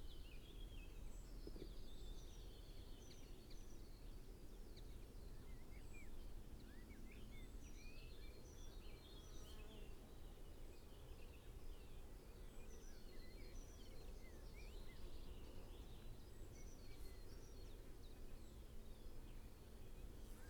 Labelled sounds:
Willow Warbler (Phylloscopus trochilus)